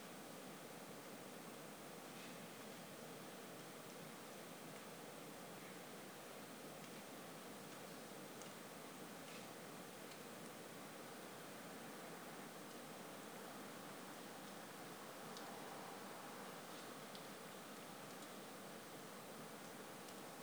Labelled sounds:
Eurasian Serotine (Eptesicus serotinus)
- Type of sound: echolocation
- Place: Tianlin Community, Shanghai, China
- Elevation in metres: 10
- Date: 2023-06-27 01:33
- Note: unattended recording, urban habitat most likely ID